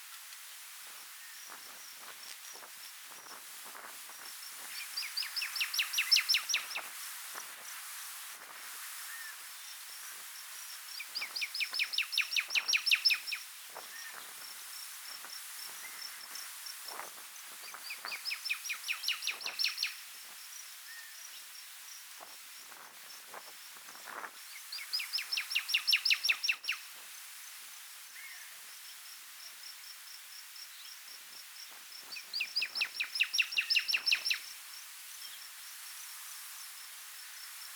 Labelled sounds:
Pyrrhuloxia (Cardinalis sinuatus)
- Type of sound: song